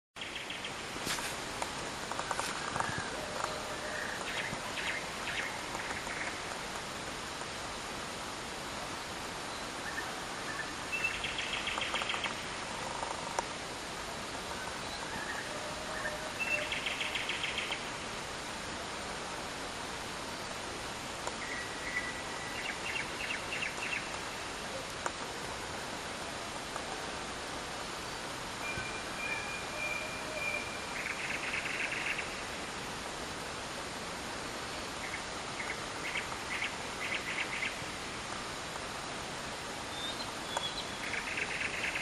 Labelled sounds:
Thrush Nightingale (Luscinia luscinia)
- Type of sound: song
- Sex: male
- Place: Toky, Pidvolochys'kyi district, Ternopil's'ka oblast, Ukraine
- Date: 2017-05-12 03:38